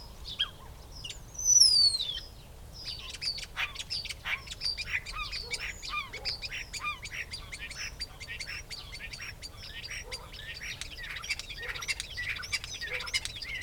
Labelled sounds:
Common Starling (Sturnus vulgaris)
- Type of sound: call